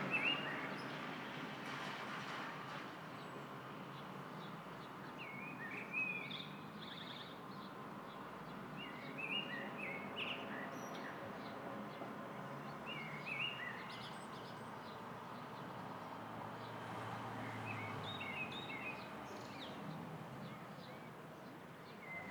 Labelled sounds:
Common Blackbird (Turdus merula)
- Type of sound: song